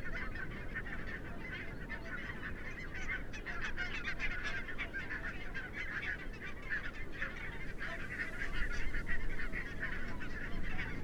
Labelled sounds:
Barnacle Goose (Branta leucopsis)